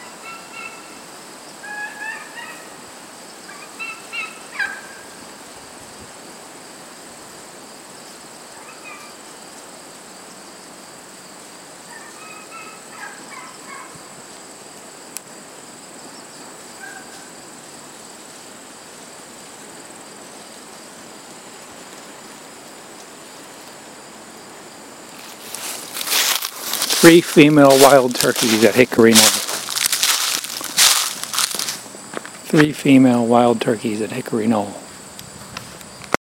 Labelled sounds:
Wild Turkey (Meleagris gallopavo)
- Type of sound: alarm call